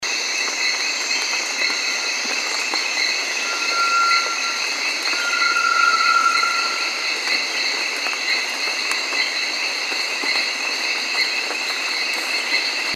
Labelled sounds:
Great Tinamou (Tinamus major)
- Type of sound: song
- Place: Brownsberg, Suriname
- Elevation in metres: 460
- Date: 2011-03-16 18:55
- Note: Possibly response to whistled imitation. Song at dusk from ground inside tall terra firme forest edge by compound. Bird seen flying up to branch, then flying back to another branch, presumably to roost, shortly after giving this song